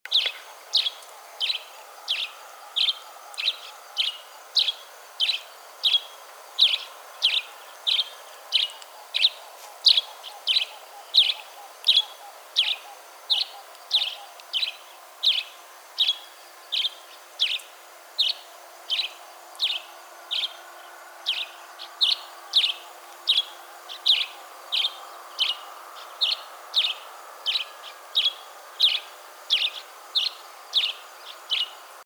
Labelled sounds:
Sahel Bush Sparrow (Gymnoris dentata)
- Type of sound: song
- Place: Gurage, Southern Nations, Nationalities, and People's Region, Ethiopia
- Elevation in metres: 1300
- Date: 2015-01-23 06:46
- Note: Singing from top of small tree